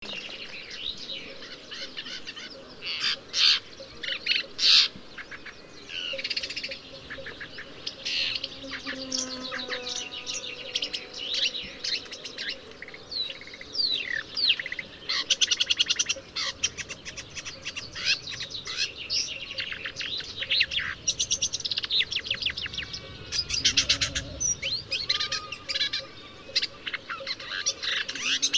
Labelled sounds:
Woodchat Shrike (Lanius senator)
- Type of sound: song
- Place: Monfragüe (near Torrejón el Rubio), Cáceres, Extremadura, Spain
- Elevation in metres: 460
- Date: 2012-04-01 10:00